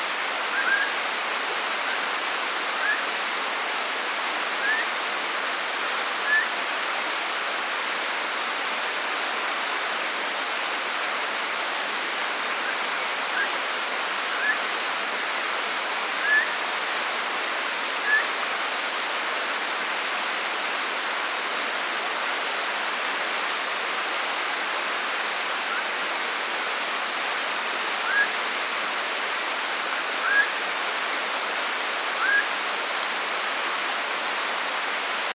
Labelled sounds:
Whitehead's Trogon (Harpactes whiteheadi)
- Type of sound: call